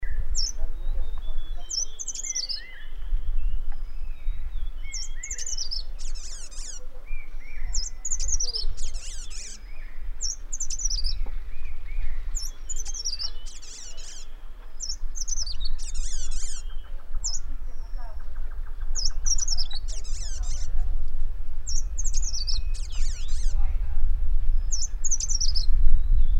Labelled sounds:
Grey-sided Bush Warbler (Cettia brunnifrons)
- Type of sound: song
- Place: Eaglenest Wildlife Sanctuary, Arunachal Pradesh, India
- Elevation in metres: 2150
- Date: 2011-04-22 17:50